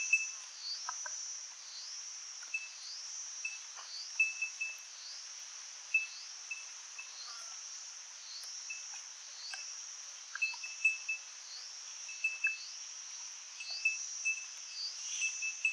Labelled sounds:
Black-tailed Crake (Zapornia bicolor)
- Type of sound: song